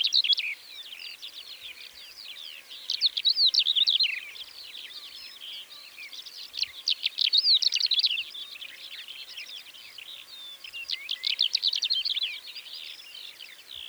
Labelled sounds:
Greater Short-toed Lark (Calandrella brachydactyla)
- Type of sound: song